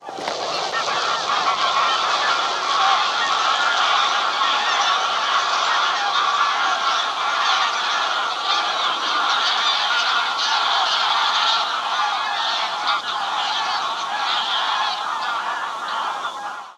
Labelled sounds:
Greylag Goose (Anser anser)
- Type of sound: flight call
- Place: Degernäs, Umeå, Västerbottens län, Sweden
- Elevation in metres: 10
- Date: 2019-09-14 08:00